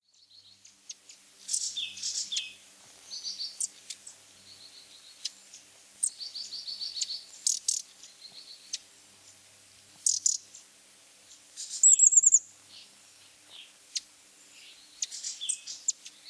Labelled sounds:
Black-throated Bushtit (Aegithalos concinnus)
- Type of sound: call
- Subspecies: iredalei
- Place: Mount Pulchowki, central region, Nepal
- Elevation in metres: 2195
- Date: 1986-12-28 14:00
- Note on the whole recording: calls of three birds